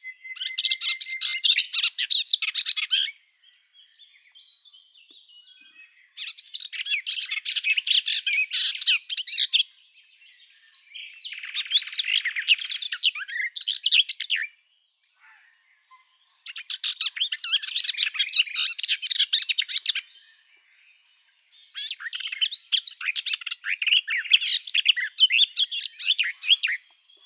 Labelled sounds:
Melodious Warbler (Hippolais polyglotta)
- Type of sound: song